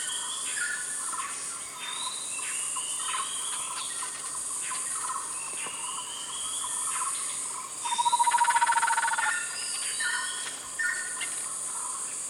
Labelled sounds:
Chestnut-winged Babbler (Cyanoderma erythropterum)
- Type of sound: call